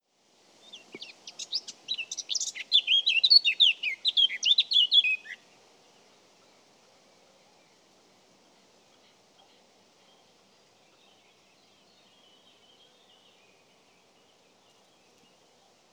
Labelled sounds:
Eurasian Blackcap (Sylvia atricapilla)
- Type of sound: song
- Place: Varen, Tarn-et-Garonne, Occitanie, France
- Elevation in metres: 240
- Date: 2020-05-19 08:45